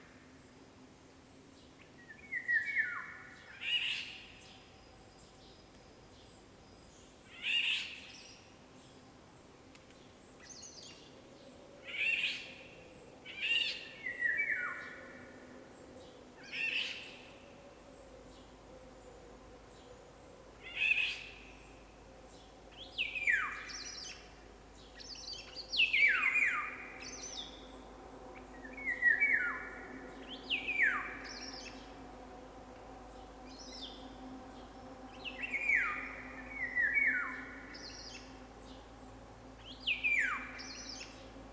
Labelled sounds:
Eurasian Golden Oriole (Oriolus oriolus)